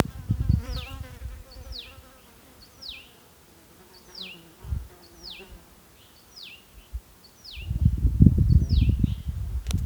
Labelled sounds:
Hutton's Vireo (Vireo huttoni)
- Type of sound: call
- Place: Villanueva Municipality, Zacatecas, Mexico
- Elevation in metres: 2500
- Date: 2019-04-26 01:00